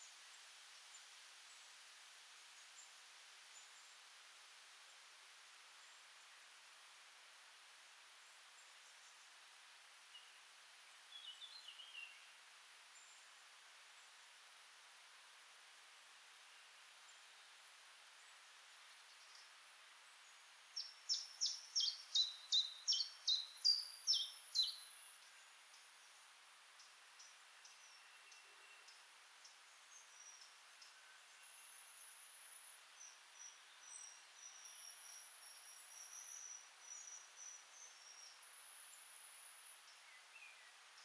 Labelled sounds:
Common Chiffchaff (Phylloscopus collybita)
- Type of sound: song